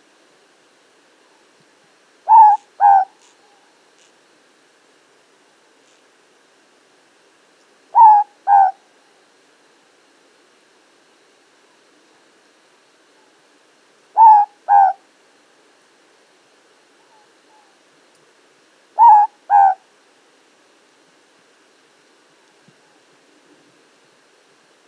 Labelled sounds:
Morepork (Ninox novaeseelandiae)
- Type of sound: call